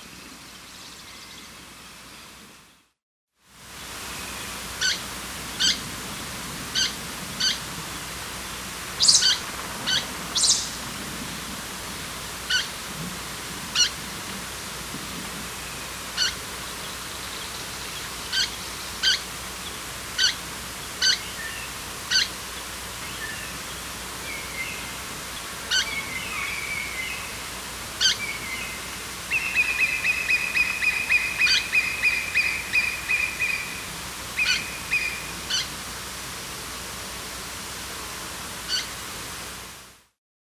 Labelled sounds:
Dimorphic Fantail (Rhipidura brachyrhyncha)